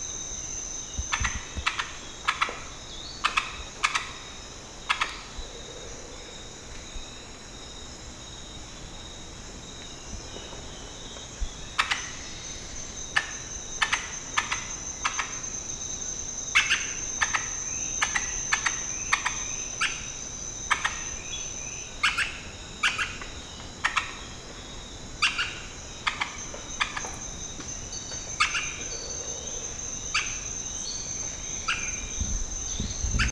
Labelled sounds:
Green Oropendola (Psarocolius viridis)
- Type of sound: call